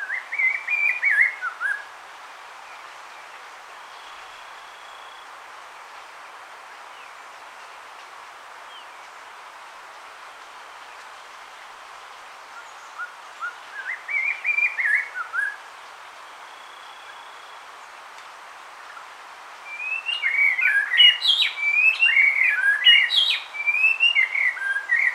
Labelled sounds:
Rüppell's Robin-Chat (Cossypha semirufa)
- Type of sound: song